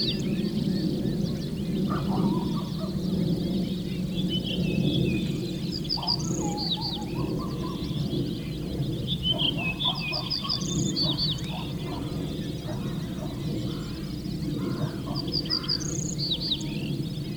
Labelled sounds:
Redwing (Turdus iliacus)
- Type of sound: song